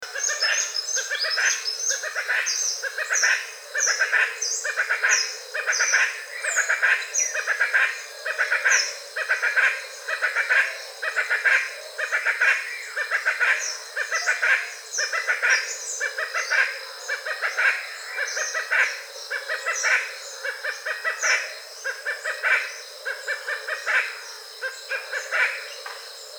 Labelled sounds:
Red Spurfowl (Galloperdix spadicea)
- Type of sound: alarm call, call, song
- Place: Aldona, North Goa, Goa, India
- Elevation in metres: 0
- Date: 2012-10-18 06:13